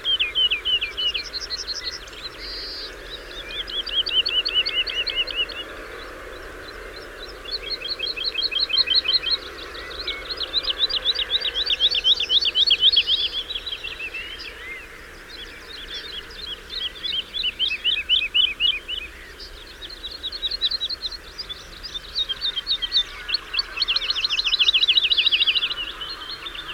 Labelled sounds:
Woodlark (Lullula arborea)
- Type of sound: song